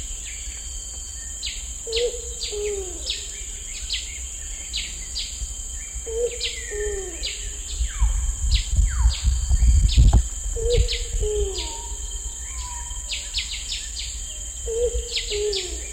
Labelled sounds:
Bornean Ground Cuckoo (Carpococcyx radiceus)
- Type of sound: song